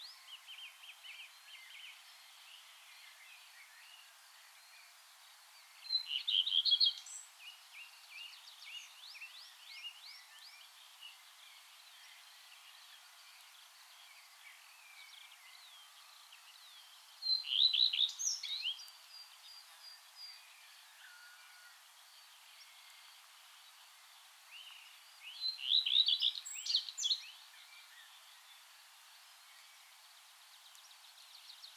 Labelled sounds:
Common Redstart (Phoenicurus phoenicurus)
- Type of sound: song